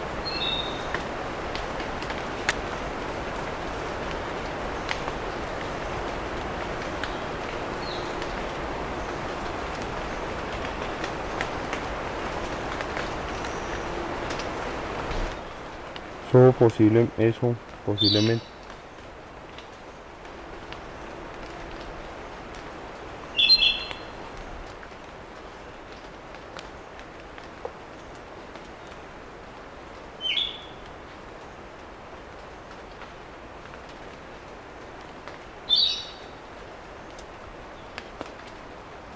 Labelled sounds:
Andean Solitaire (Myadestes ralloides)